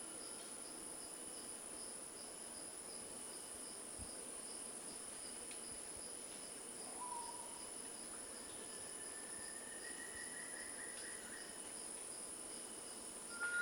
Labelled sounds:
Brazilian Tinamou (Crypturellus strigulosus)
- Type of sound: song